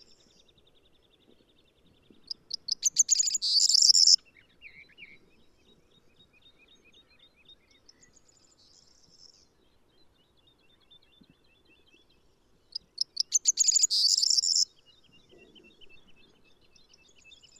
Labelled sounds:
Corn Bunting (Emberiza calandra)
- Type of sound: song